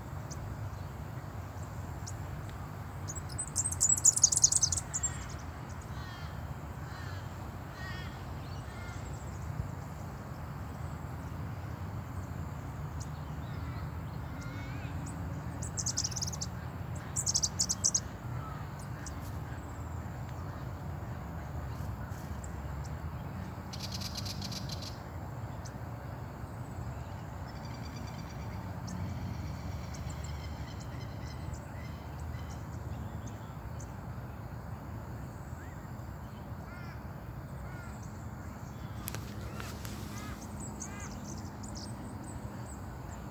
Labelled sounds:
Superb Fairywren (Malurus cyaneus)
- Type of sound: song